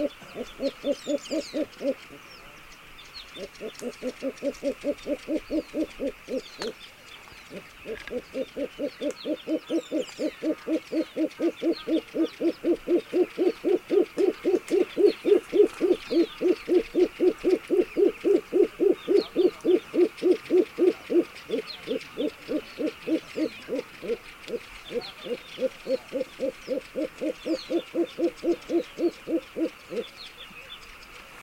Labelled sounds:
Speckled Pigeon (Columba guinea)
- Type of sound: song